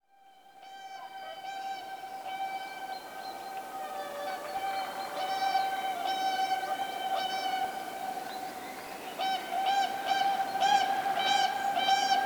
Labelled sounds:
Whooper Swan (Cygnus cygnus)
- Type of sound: call, song
- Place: Helgträsk, Sipoo, Uusimaa, Finland
- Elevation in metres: 50
- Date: 2021-03-27 06:30
- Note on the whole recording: A beautiful fanfare from a migrating flock greeting a local pair